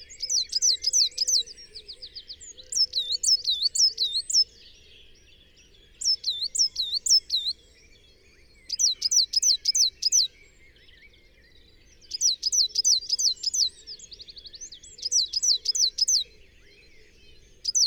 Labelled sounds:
Coal Tit (Periparus ater)
- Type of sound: song